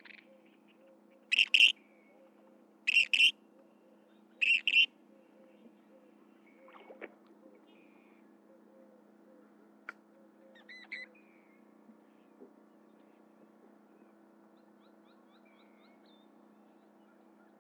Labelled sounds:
Western Grebe (Aechmophorus occidentalis)